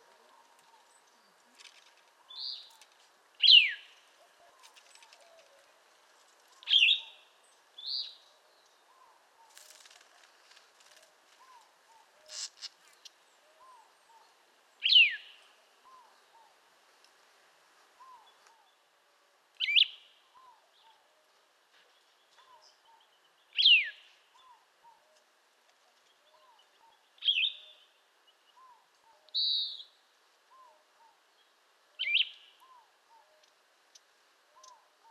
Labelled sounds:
Western Wood Pewee (Contopus sordidulus)